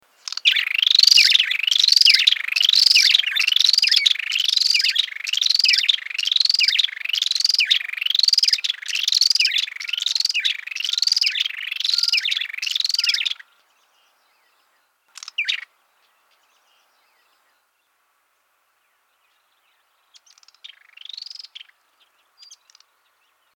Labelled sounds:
Hunter's Cisticola (Cisticola hunteri)
- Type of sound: song
- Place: Ngorongoro crater rim, picnic site, Arusha Region, Tanzania
- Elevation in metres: 2300
- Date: 2017-11-05 07:32